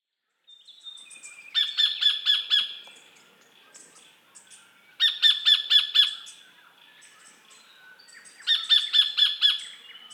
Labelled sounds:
Sacred Kingfisher (Todiramphus sanctus)
- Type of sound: song
- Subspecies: sanctus
- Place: Dunn's Swamp, Wollemi National Park, New South Wales, Australia
- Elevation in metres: 650
- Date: 2016-10-24 17:00